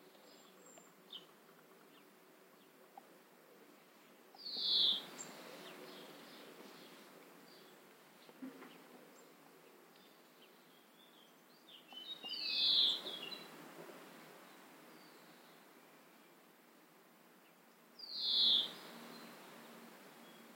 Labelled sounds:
European Greenfinch (Chloris chloris)